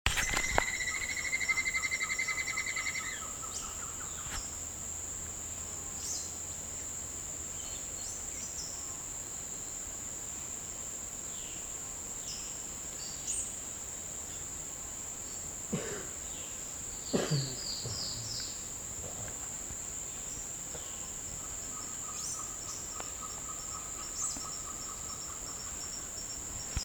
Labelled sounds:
Cinnamon-throated Woodcreeper (Dendrexetastes rufigula)
- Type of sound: song
- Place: San Jose de Guaviare - Departamento del Guaviare, Colombia
- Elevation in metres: 50
- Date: 2012-06-24 06:13